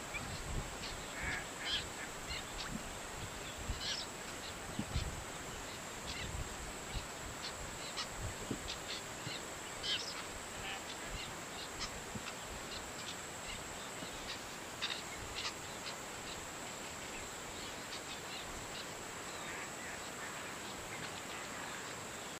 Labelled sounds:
African Reed Warbler (Acrocephalus baeticatus)